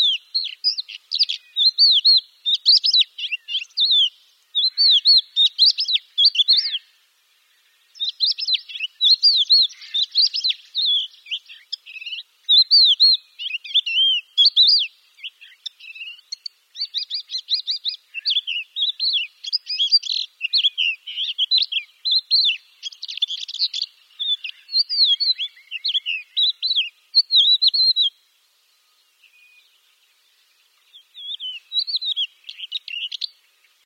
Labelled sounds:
Crested Lark (Galerida cristata)
- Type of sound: song